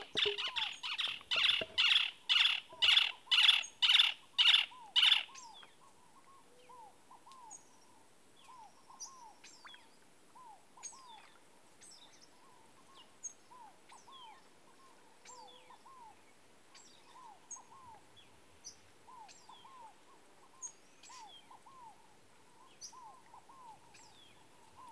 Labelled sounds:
White-bearded Flycatcher (Phelpsia inornata)
- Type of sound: song
- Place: Calabozo (near El Jobito), Francisco de Miranda, Guárico, Venezuela
- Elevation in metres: 70
- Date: 2023-12-18 10:00